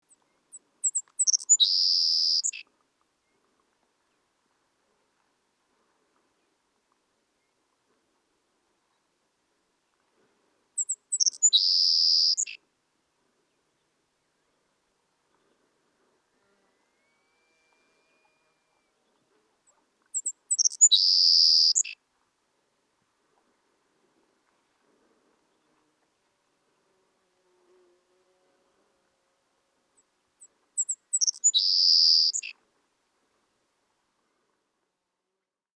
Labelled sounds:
Savannah Sparrow (Passerculus sandwichensis)
- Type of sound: song
- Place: Nome, Nome Census Area, Alaska, United States
- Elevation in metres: 0
- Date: 2017-06-06 06:27